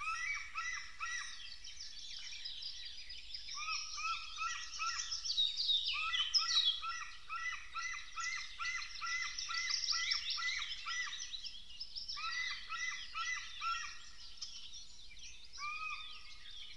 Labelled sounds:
White-tailed Eagle (Haliaeetus albicilla)
- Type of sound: begging call